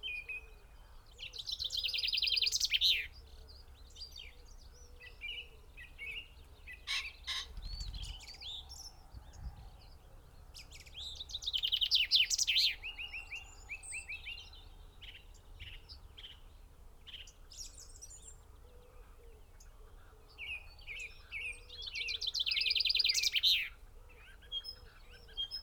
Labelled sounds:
Common Chaffinch (Fringilla coelebs)
- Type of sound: song